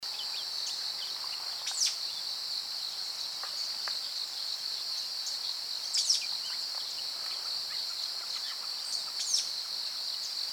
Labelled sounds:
McGregor's Cuckooshrike (Malindangia mcgregori)
- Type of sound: call
- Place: New Bataan, Compostela Valley, Davao Region, Philippines
- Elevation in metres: 1200
- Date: 2020-02-15 07:55